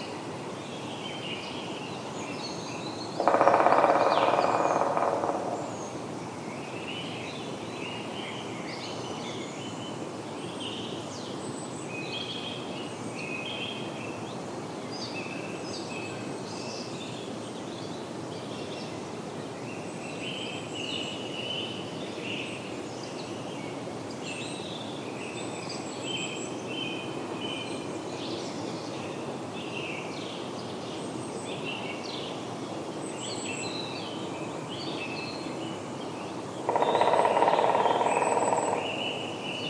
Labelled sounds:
Black Woodpecker (Dryocopus martius)
- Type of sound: drumming